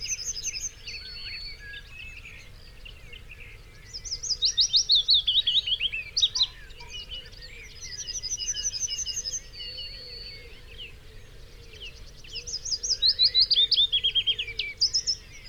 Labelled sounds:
Willow Warbler (Phylloscopus trochilus)
- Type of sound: song